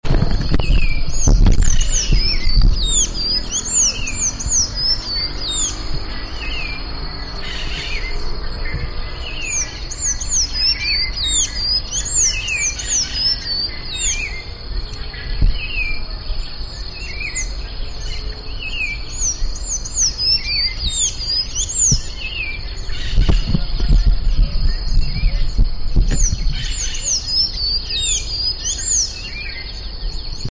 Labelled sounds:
Sayaca Tanager (Thraupis sayaca)
- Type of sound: song
- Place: Goiânia, Goiás., Brazil
- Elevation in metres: 610
- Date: 2009-09-06 06:10
- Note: Campus II UFG - Escola de Veterinária